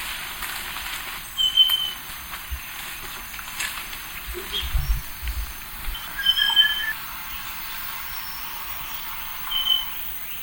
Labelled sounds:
Celestial Monarch (Hypothymis coelestis)
- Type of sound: song
- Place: PICOP, Bislig, Mindanao, Philippines
- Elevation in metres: 160
- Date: 2015-01-25 10:30